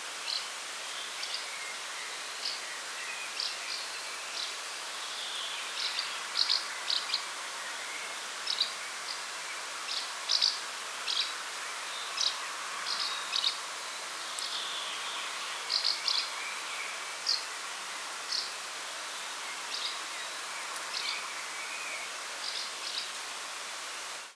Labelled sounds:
Common House Martin (Delichon urbicum)
- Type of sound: call